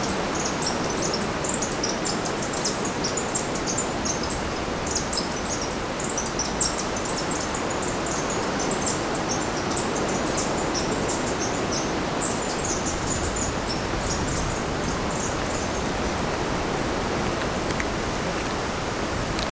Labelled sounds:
Black-eared Warbler (Basileuterus melanotis)
- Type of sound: song